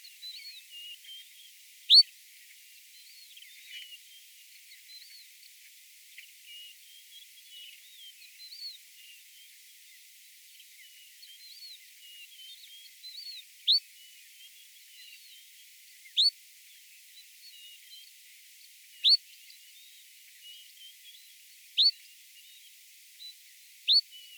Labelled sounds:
Rufous-naped Lark (Mirafra africana)
- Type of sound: call, song
- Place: Hells Gate National Park (near Sulmac Village), Naivasha, Nakuru County, Kenya
- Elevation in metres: 1900
- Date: 2022-04-13 10:00
- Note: calls of a bird in the foreground, in the background singing birds of the same species